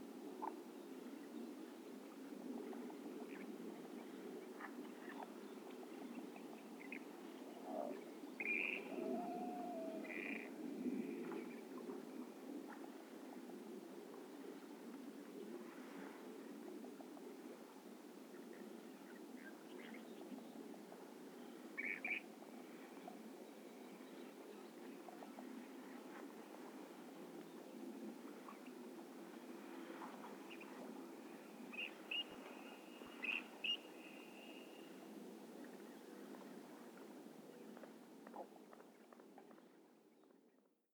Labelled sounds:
Western Grebe (Aechmophorus occidentalis)
- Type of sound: song